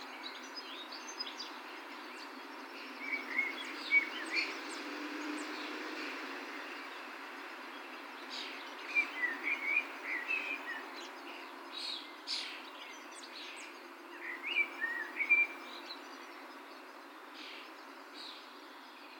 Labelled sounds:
Common Blackbird (Turdus merula)